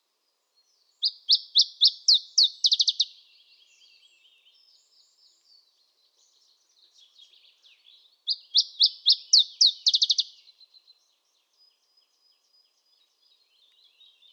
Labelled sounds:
Iberian Chiffchaff (Phylloscopus ibericus)
- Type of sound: song